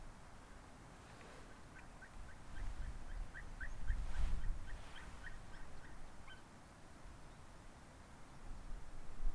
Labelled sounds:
White-tailed Eagle (Haliaeetus albicilla)
- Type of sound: call
- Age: adult
- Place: Isle of Rum, Scotland, United Kingdom
- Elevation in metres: 100
- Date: 2021-04-03 11:29